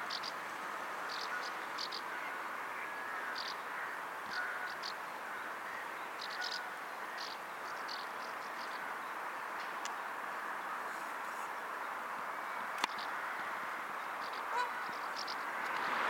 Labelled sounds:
Common House Martin (Delichon urbicum)
- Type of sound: call